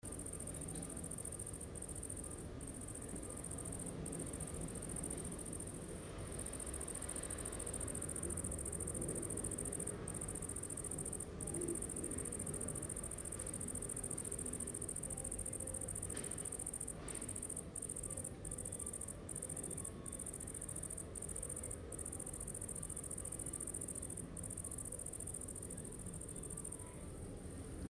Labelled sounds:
Great Green Bush-cricket (Tettigonia viridissima)
- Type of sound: song
- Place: Genoa (near Genova), Città Metropolitana di Genova, Liguria, Italy
- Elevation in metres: 130
- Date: 2019-08-22 21:00